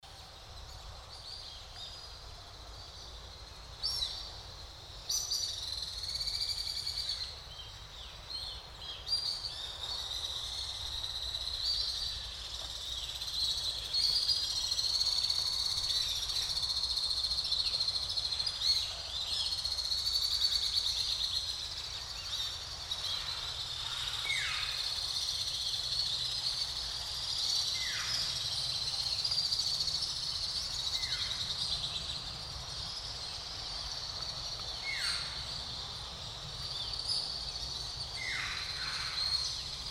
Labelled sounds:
Alpine Swift (Tachymarptis melba)
- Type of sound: call, flight call
- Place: Nororma (near Archidona), Málaga, Andalucía, Spain
- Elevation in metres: 800
- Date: 2018-08-19
- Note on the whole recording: Llamadas de las aves que entran a dormir en una cueva ubicada en un monte con bosque mediterráneo